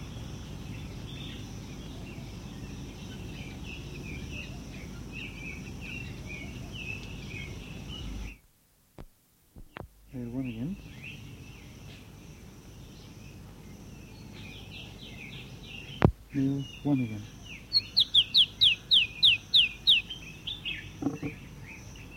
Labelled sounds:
Splendid Sunbird (Cinnyris coccinigastrus)
- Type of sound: song